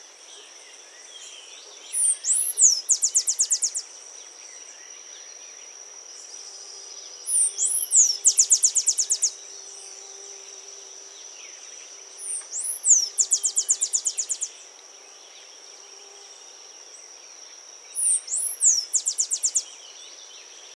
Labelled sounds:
Black-capped Sparrow (Arremon abeillei)
- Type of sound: song